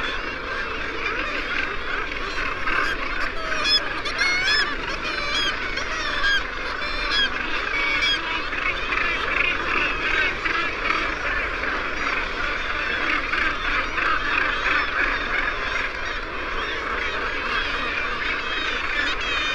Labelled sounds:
Black-legged Kittiwake (Rissa tridactyla)